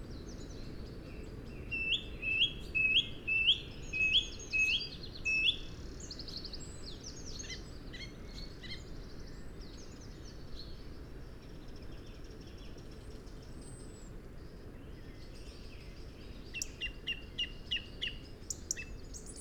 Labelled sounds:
Song Thrush (Turdus philomelos)
- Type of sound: song